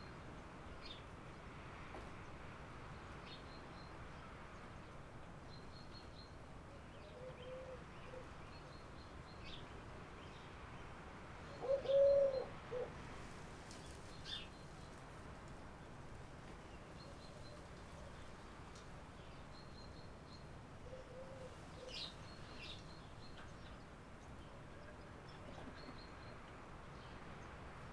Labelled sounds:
Eurasian Collared Dove (Streptopelia decaocto)
- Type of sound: call